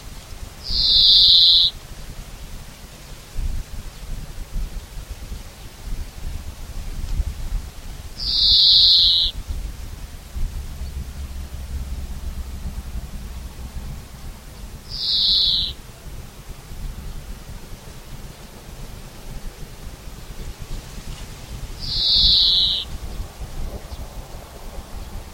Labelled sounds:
European Greenfinch (Chloris chloris)
- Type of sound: call